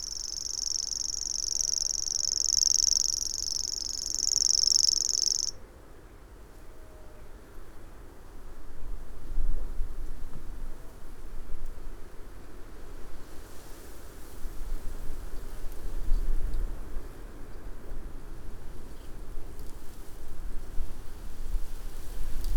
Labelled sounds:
Common Grasshopper Warbler (Locustella naevia)
- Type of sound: song